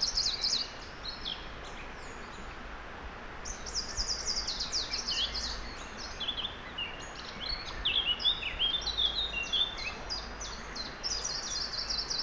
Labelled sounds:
Greenish Warbler (Phylloscopus trochiloides)
- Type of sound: song